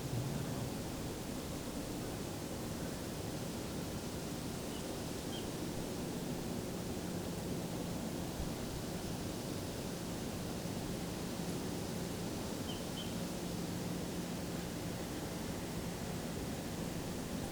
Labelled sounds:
Little Ringed Plover (Charadrius dubius)
- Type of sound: nocturnal flight call
- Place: Moeskroen, Henegouwen, Waals Gewest, Belgium
- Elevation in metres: 30
- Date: 2020-04-29 03:52